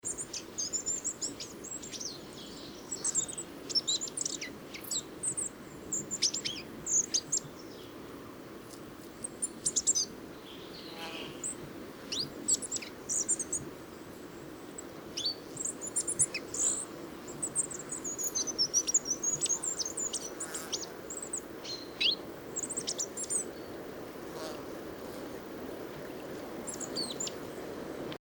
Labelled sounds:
Goldcrest (Regulus regulus)
- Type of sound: song
- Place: Starnberg (near Seefeld), Upper Bavaria, Bavaria, Germany
- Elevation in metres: 550
- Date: 2013-09-08 10:00
- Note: subsong